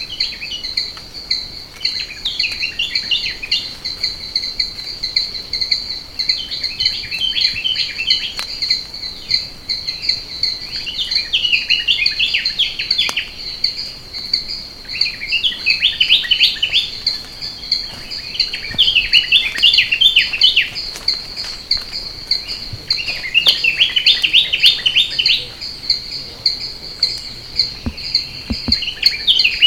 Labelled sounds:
Dark Newtonia (Newtonia amphichroa)
- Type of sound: song